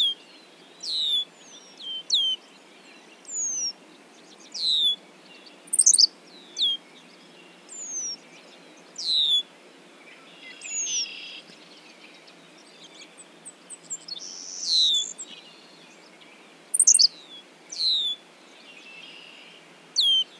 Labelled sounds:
Henslow's Sparrow (Centronyx henslowii)
- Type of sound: song